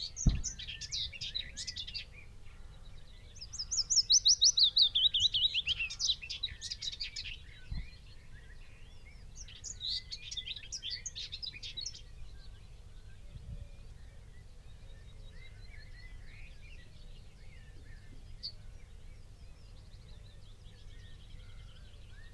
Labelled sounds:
Willow Warbler (Phylloscopus trochilus)
- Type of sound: song